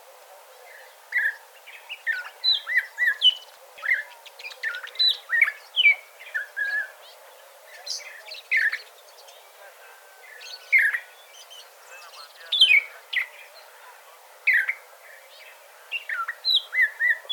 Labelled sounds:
Spotted Palm Thrush (Cichladusa guttata)
- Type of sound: song